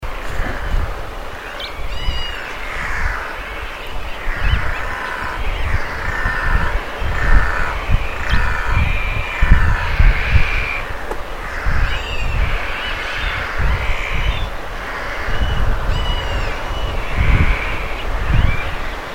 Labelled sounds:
Nihoa Finch (Telespiza ultima)
- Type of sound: call
- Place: Nihoa Island, Hawaii, United States
- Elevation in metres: 90
- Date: 2011-09-14 07:30
- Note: A few soft calls from an adult male perched on the ground. Many loud seabirds in background